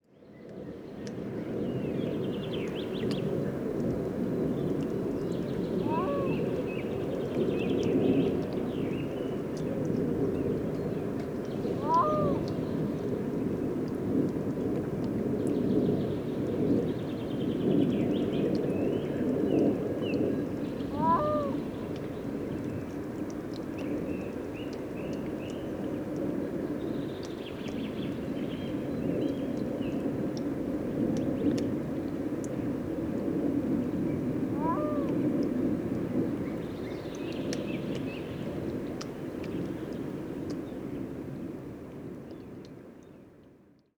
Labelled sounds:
Black-throated Loon (Gavia arctica)
- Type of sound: call
- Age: adult
- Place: Tyresta National Park, Sweden
- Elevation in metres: 70
- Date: 2023-04-15 06:00
- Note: Single note calls from adult on breeding grounds